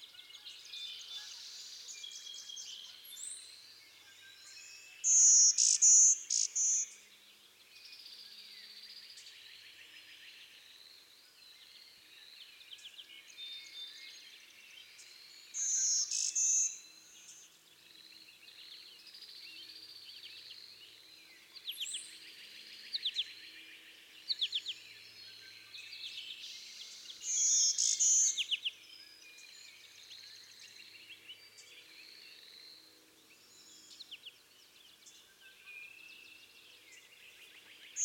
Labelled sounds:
Blue-winged Warbler (Vermivora cyanoptera)
- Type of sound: aberrant song